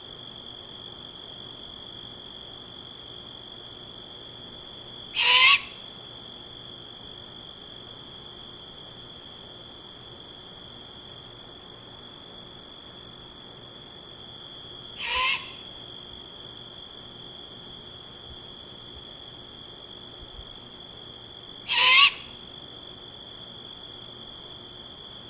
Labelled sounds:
Great Horned Owl (Bubo virginianus)
- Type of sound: begging call